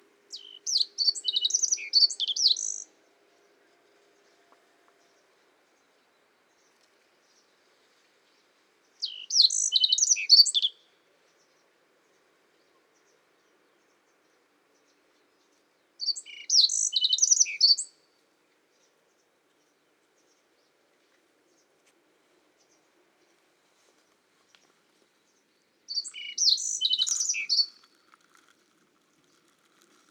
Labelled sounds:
Black-faced Bunting (Emberiza spodocephala)
- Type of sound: song
- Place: Slyudyansky District, Irkutskaya oblast, Russian Federation
- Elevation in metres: 500
- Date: 2019-06-27 05:00